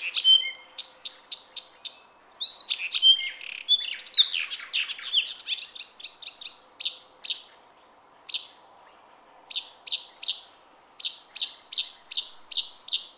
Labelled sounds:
Blyth's Reed Warbler (Acrocephalus dumetorum)